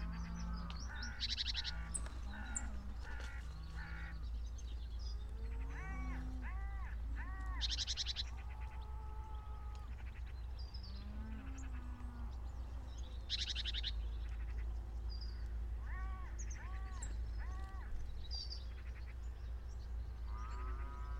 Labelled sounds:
Great Tit (Parus major)
- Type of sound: call